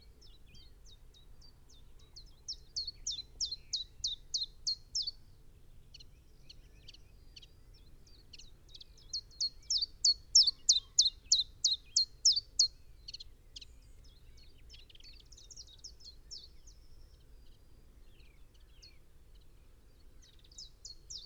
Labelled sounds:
Common Chiffchaff (Phylloscopus collybita)
- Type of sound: song